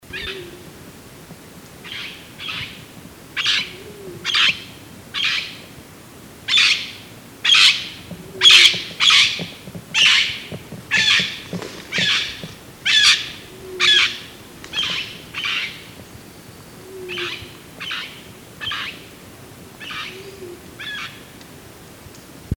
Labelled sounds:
White-capped Parrot (Pionus seniloides)
- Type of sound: flight call
- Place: Imbabura: 10 km NW Cuellaje, Cord. de Toisan, Ecuador
- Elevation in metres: 3100
- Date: 1991-09-15